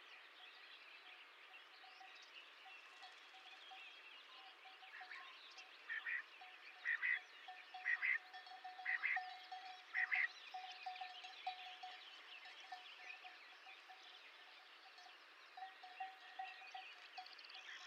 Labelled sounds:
Common Quail (Coturnix coturnix)
- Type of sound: song